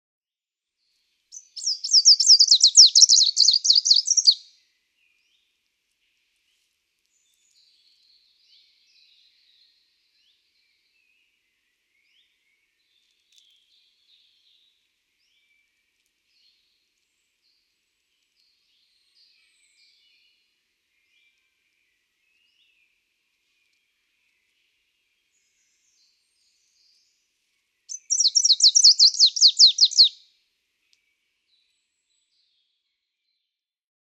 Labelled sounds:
Greenish Warbler (Phylloscopus trochiloides)
- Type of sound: song
- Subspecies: viridanus
- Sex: male
- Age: adult
- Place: Półwysep Helski, Poland
- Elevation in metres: 0
- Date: 2020-06-12 21:20
- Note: male nr3 song with long delay while feeding